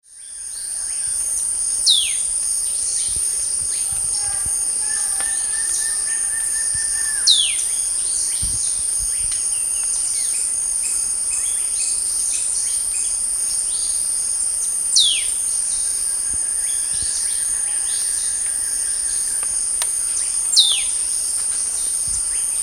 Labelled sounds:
White-winged Shrike-Tanager (Lanio versicolor)
- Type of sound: call
- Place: Amazon Manu Lodge, Madre de Dios, Peru
- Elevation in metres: 260
- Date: 2011-09-28 14:38
- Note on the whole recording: Male with mixed flock. Perched for several minutes about 7 m. off ground in terra firme